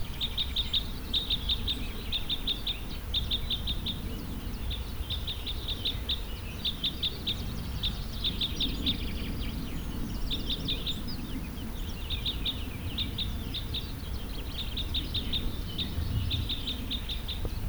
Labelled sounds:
Red Crossbill (Loxia curvirostra)
- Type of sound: call
- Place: Trento, Trentino, Trentino-Alto Adige, Italy
- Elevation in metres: 1800
- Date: 2020-07-04 08:00